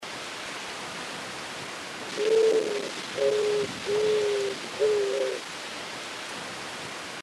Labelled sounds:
Eared Dove (Zenaida auriculata)
- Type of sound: song
- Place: Rio Sucuriú, Três Lagoas, Mato Grosso do Sul, Brazil
- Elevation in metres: 290
- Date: 2019-07-20 12:15
- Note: DCB 762-5